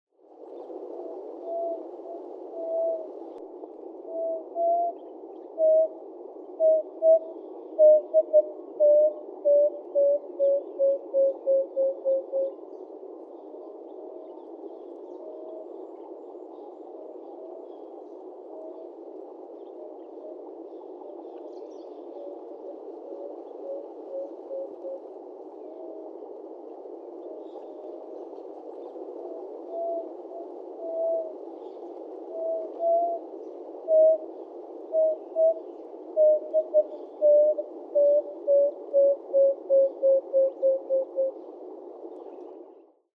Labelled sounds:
Black-billed Wood Dove (Turtur abyssinicus)
- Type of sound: song
- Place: Kiang West, Lower River, Gambia
- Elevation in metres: 40
- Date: 2018-06-22 10:00